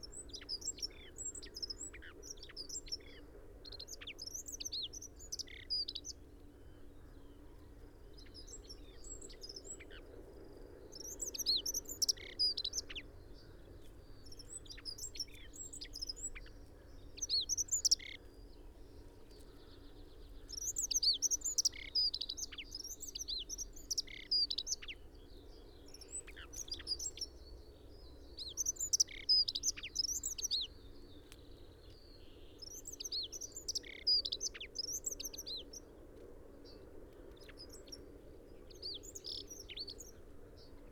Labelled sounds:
Dunnock (Prunella modularis)
- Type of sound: song